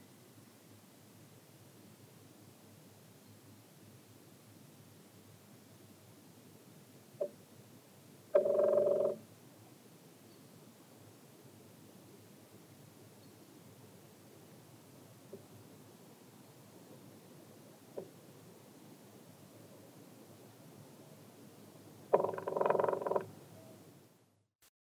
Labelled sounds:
Grey-headed Woodpecker (Picus canus)